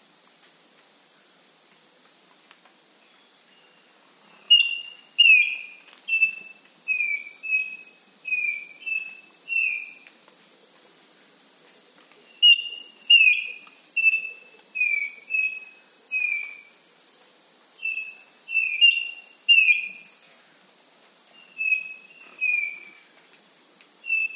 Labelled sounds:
Chestnut-backed Antbird (Poliocrania exsul)
- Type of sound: song